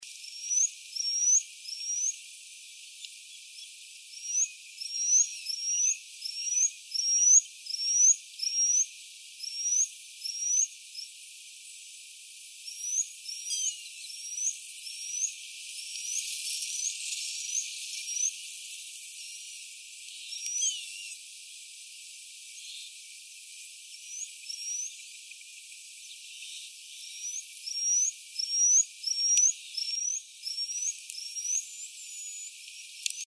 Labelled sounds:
Jerdon's Bush Lark (Mirafra affinis)
- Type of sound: call
- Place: Kalapet, Villupuram, Tamil Nadu, India
- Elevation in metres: 30
- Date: 2014-08-07 17:00
- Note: Was the recording modified significantly? No Habitat: Open Grassland